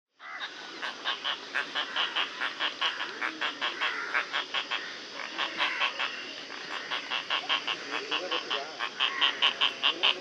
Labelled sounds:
Asian Openbill (Anastomus oscitans)
- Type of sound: call
- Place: Ranganathittu Bird Sanctuary, Mysore, Mandya County, Karnataka, India
- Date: 2017-04-19 17:00
- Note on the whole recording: Loud calls of pulli in the nests of a breeding colony